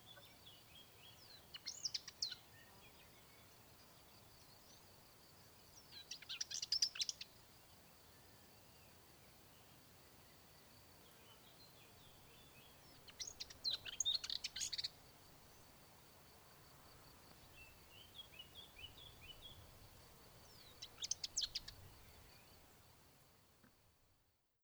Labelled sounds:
Eastern Subalpine Warbler (Curruca cantillans)
- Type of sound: song